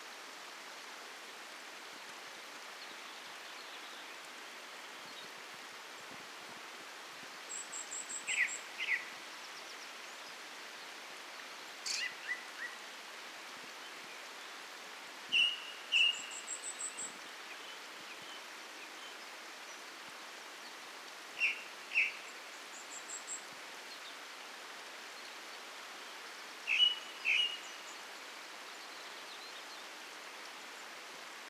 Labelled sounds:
Ring Ouzel (Turdus torquatus)
- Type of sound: song